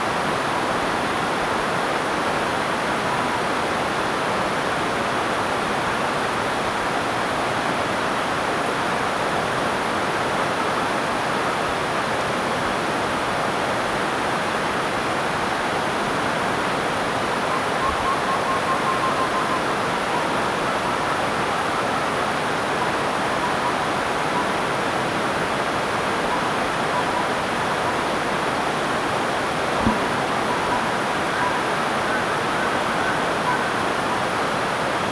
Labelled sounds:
Collared Owlet (Taenioptynx brodiei)